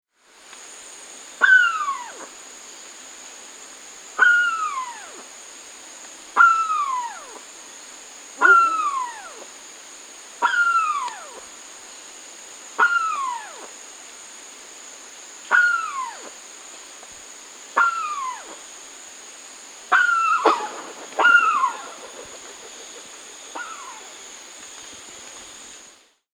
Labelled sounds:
Wattled Curassow (Crax globulosa)
- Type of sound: call
- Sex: female
- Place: R’o Yanayacu area near Muyuna lodge, Loreto, Peru
- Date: 2010-08-02 7:30